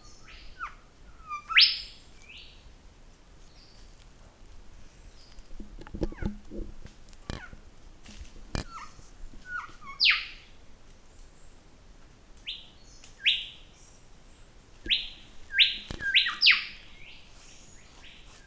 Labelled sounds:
Mangrove Golden Whistler (Pachycephala melanura)
- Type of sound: song